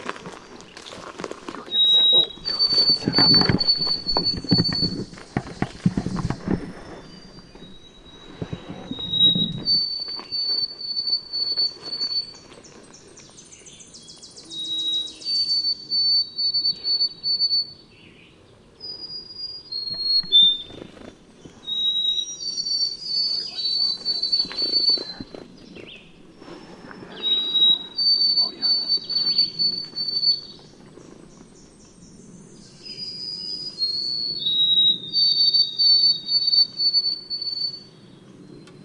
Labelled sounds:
White-throated Sparrow (Zonotrichia albicollis)
- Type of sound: song
- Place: Thickwood Hills, Leask No. 464 (near Krydor), Saskatchewan, Canada
- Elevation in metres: 650
- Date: 2016-06-28 09:06
- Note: The bird sang from 8' up in an aspen tree in closed canopy mixed woodland. There is considerable recordist-generated noise, but the song recorded clearly ends in triplets, which is uncommon for this area